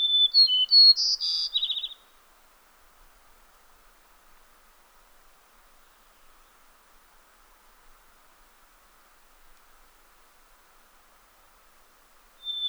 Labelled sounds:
White-crowned Sparrow (Zonotrichia leucophrys)
- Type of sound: song